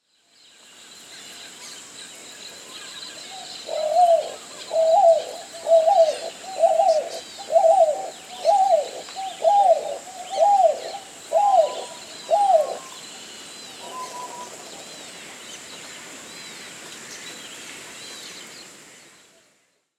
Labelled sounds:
Bar-shouldered Dove (Geopelia humeralis)
- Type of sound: song
- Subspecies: inexpectata
- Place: Twelve Mile Lagoon, Lakefield National Park, Queensland, Australia
- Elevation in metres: 50
- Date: 2018-09-04 08:00